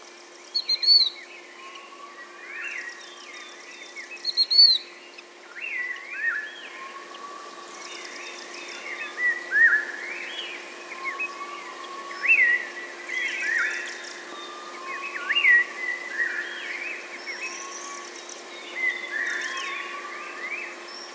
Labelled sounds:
Manipur Fulvetta (Fulvetta manipurensis)